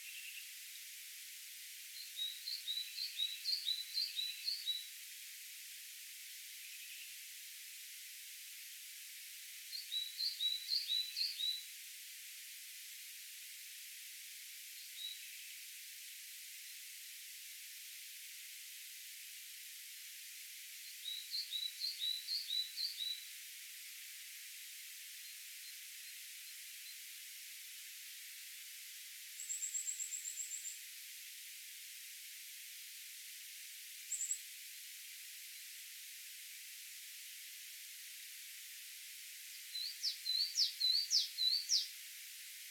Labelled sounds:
Coal Tit (Periparus ater)
- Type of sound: song